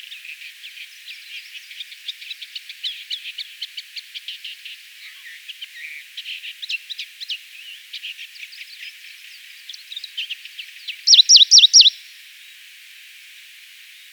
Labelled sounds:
Dusky Warbler (Phylloscopus fuscatus)
- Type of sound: song